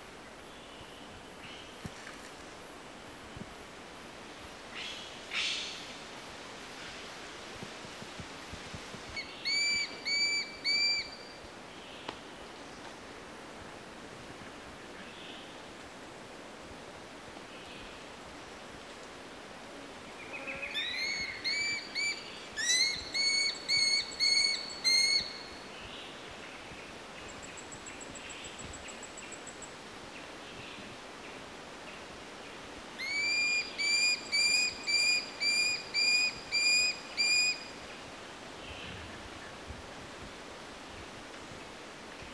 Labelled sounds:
Bat Falcon (Falco rufigularis)
- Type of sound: call
- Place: Almeirim/Pará, Brazil
- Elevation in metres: 80
- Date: 2009-10-26 08:30